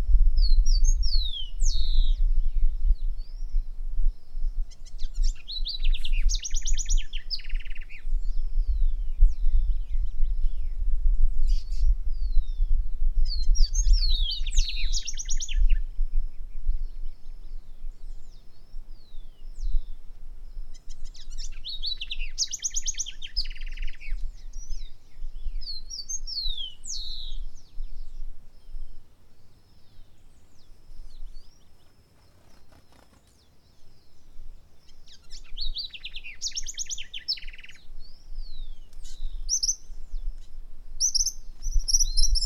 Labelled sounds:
House Wren (Troglodytes aedon)
- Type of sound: song